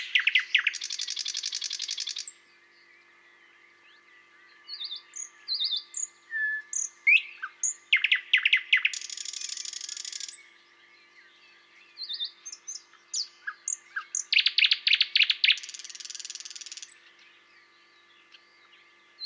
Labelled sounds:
Thrush Nightingale (Luscinia luscinia)